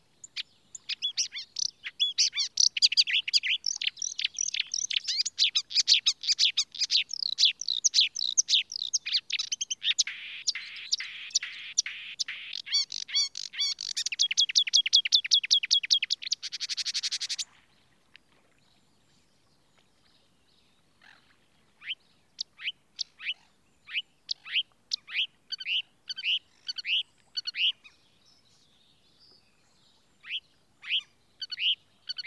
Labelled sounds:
Marsh Warbler (Acrocephalus palustris)
- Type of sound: song
- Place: Brusviken, Gotland, Sweden
- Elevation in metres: 0
- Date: 2015-05-26 06:31
- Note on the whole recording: A good singer with a lot of different mimicry. Moved around between reed and a large bush close to the water. Another recording in XC289514